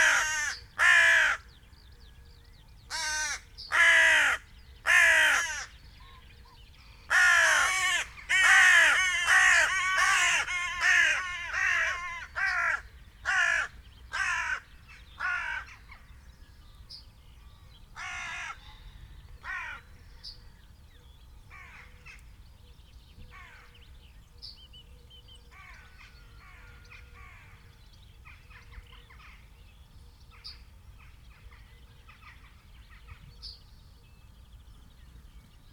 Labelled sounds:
Carrion Crow (Corvus corone)
- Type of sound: call